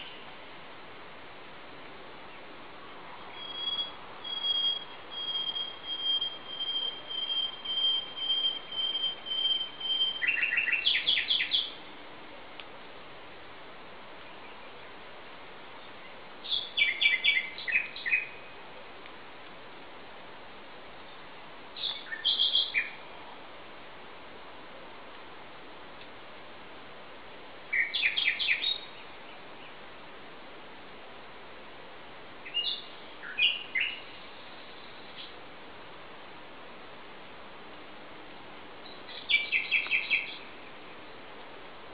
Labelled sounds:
Common Nightingale (Luscinia megarhynchos)